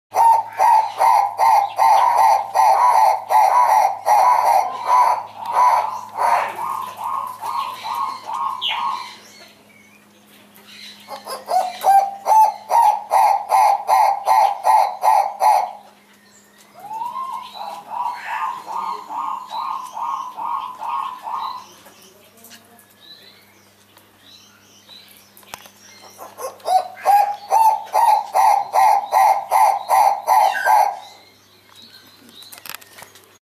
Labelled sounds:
Livingstone's Turaco (Tauraco livingstonii)
- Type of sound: call, song
- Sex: male
- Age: adult
- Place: Tshopo, Orientale, Congo (Democratic Republic)
- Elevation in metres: 650
- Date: 2015-06-23 19:00
- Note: That was in the jungle, before the sun go down. Sounds are amazing